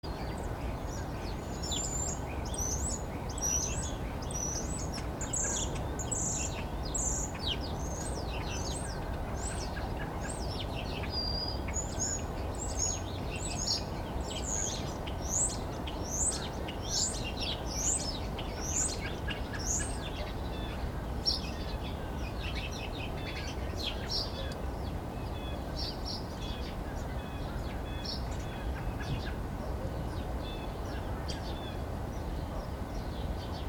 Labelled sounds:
Common Starling (Sturnus vulgaris)
- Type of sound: call, song
- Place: Oyster Bay (near Lattingtown), Nassau, New York, United States
- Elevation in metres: 10
- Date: 2015-03-12 09:30